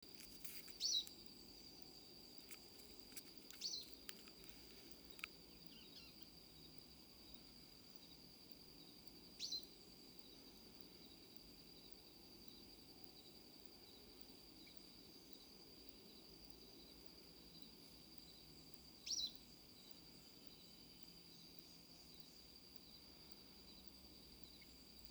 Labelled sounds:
Unicolored Antwren (Myrmotherula unicolor)
- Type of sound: call
- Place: Bertioga, São Paulo, Brazil
- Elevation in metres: 10
- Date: 2021-11-05 08:00